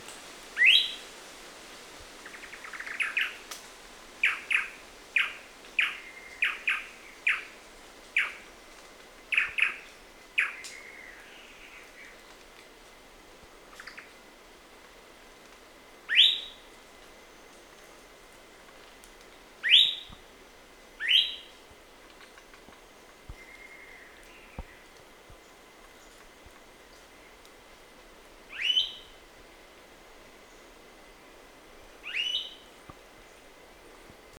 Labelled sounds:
Blue-backed Manakin (Chiroxiphia pareola)
- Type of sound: call
- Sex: male
- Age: adult
- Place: Canaã dos Carajás, State of Pará, Brazil
- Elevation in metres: 650
- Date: 2019-09-21 08:35